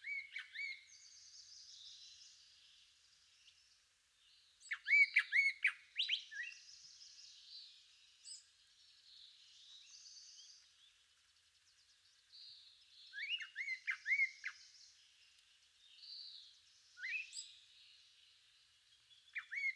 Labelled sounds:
Blue Mockingbird (Melanotis caerulescens)
- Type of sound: song